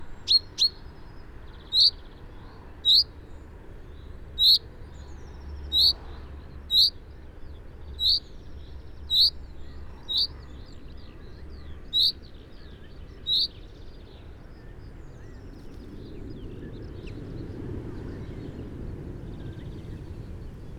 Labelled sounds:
Common Chaffinch (Fringilla coelebs)
- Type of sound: call
- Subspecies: coelebs
- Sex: male
- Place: Ryedale District, (near Helperthorpe), North Yorkshire, England, United Kingdom
- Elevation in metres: 80
- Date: 2019-03-14 05:41